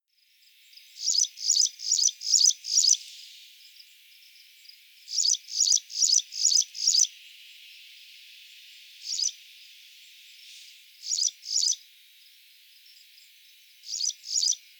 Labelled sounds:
Graceful Prinia (Prinia gracilis)
- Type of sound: song
- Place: Djibouti Region; Camp Lemonnier, 5.5 km SE Djibouti, Djibouti
- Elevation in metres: 0
- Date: 2014-05-14
- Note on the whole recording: Field Number: DJ2014 JRS 31